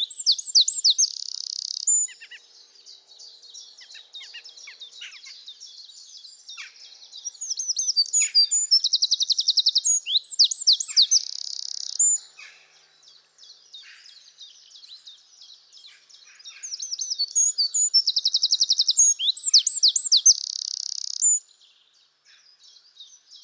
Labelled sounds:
Eurasian Wren (Troglodytes troglodytes)